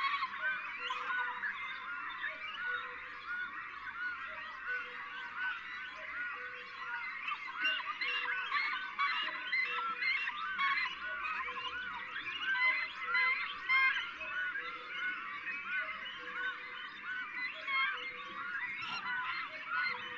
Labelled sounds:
Great Cormorant (Phalacrocorax carbo)